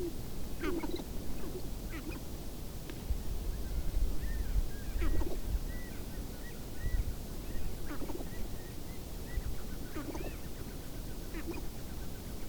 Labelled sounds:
Sharp-tailed Grouse (Tympanuchus phasianellus)